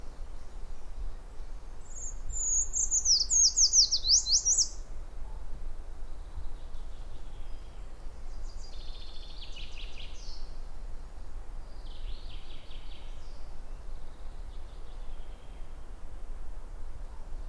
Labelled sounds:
Eurasian Treecreeper (Certhia familiaris)
- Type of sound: song
- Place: Borjomi-Kharagauli NP - HQ area, Georgia
- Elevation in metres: 850
- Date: 2022-05-04 07:30